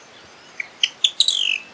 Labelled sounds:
Pearly-vented Tody-Tyrant (Hemitriccus margaritaceiventer)
- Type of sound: song
- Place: Sítio Pau Preto, Potengi-CE, Ceará, Brazil
- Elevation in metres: 550
- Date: 2019-01-07 17:31